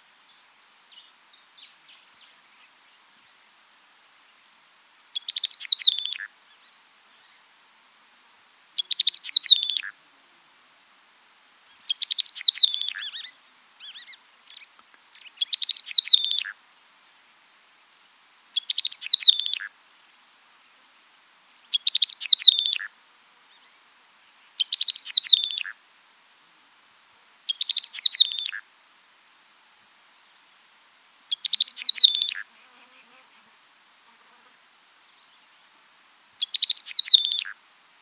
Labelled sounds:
Karoo Lark (Calendulauda albescens)
- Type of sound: song